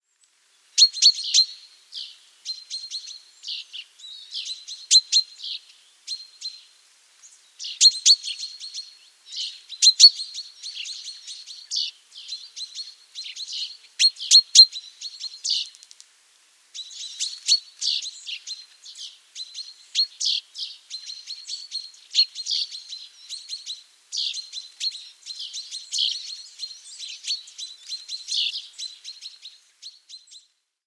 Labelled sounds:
Common Chaffinch (Fringilla coelebs)
- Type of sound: call
- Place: Staupshaugen, Levanger, Nord-Trøndelag, Norway
- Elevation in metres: 20
- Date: 2017-07-17 08:00